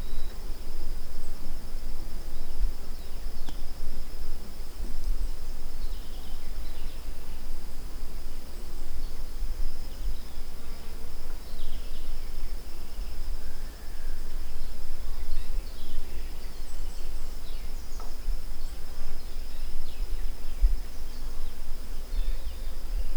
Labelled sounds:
Guayaquil Woodpecker (Campephilus gayaquilensis)